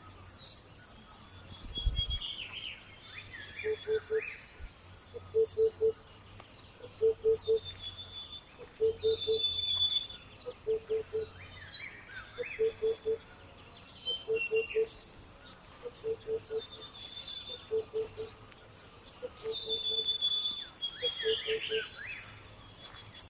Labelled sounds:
Himalayan Cuckoo (Cuculus saturatus)